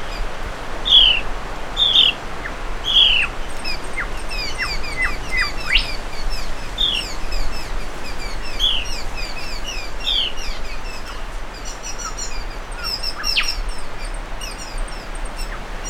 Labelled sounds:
Louisiade White-eye (Zosterops griseotinctus)
- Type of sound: call